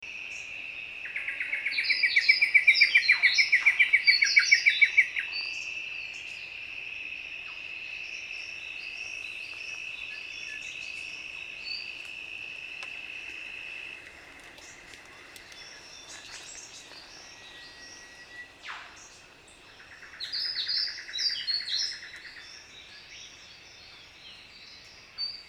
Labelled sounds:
Lewin's Honeyeater (Meliphaga lewinii)
- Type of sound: song
- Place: O'Reilly's Rainforest Retreat, Lamington National Park, Queensland, Australia
- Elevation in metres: 900
- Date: 2016-01-04 20:00
- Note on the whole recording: songs near dusk from a bird perched high in tall rainforest